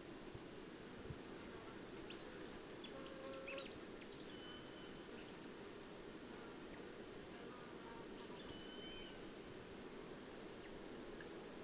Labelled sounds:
Hazel Grouse (Tetrastes bonasia)